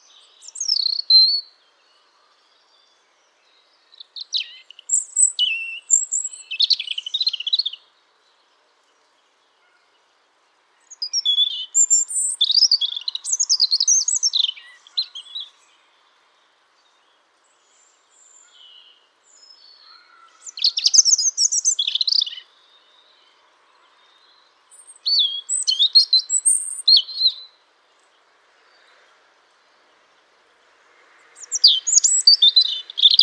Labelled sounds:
European Robin (Erithacus rubecula)
- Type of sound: song